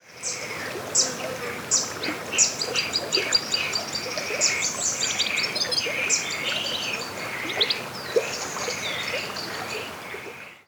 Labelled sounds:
Zitting Cisticola (Cisticola juncidis)
- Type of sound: flight call
- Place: Ribeira da Assêca - Ponte São Domingos, Tavira, Faro, Portugal
- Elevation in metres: 10
- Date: 2021-03-23 09:44